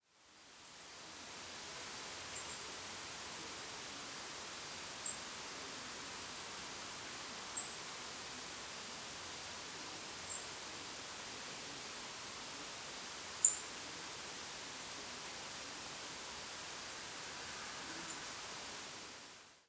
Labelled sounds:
Song Thrush (Turdus philomelos)
- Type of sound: nocturnal flight call
- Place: Urbanização Mato Santo Espírito, Tavira, Faro, Portugal
- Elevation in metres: 30
- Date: 2020-10-25 01:50